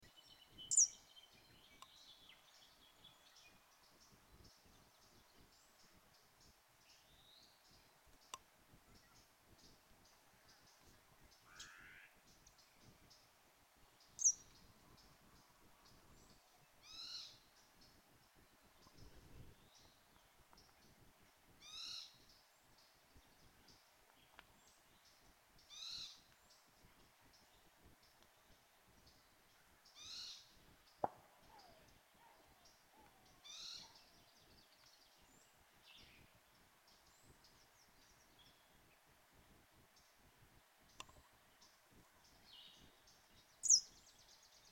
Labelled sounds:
Red Warbler (Cardellina rubra)
- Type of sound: call, flight call
- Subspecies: rubra
- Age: adult
- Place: Localidad Camino El Polvorín, Mexico
- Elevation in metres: 2100
- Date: 2021-10-10 08:00